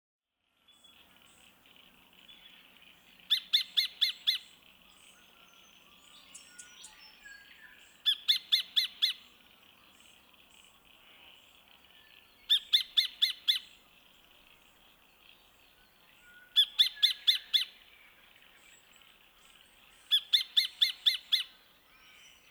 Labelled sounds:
Sacred Kingfisher (Todiramphus sanctus)
- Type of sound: song
- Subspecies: sanctus
- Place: Goldie, Macedon Ranges Shire, Victoria, Australia
- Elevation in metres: 550
- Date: 2020-10-12 08:45